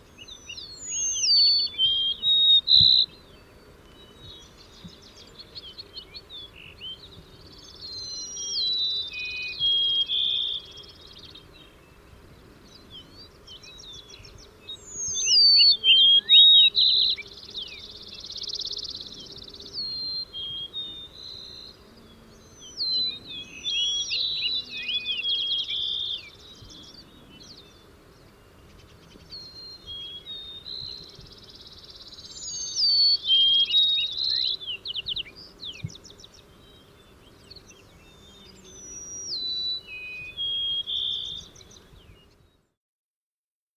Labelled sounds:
Golden-crowned Sparrow (Zonotrichia atricapilla)
- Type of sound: song